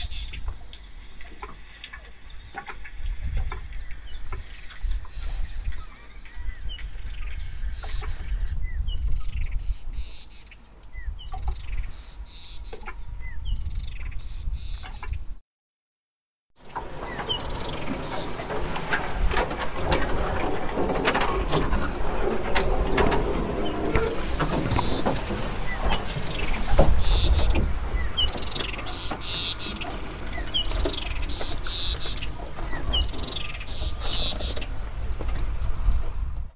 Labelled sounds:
Apolinar's Wren (Cistothorus apolinari)
- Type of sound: song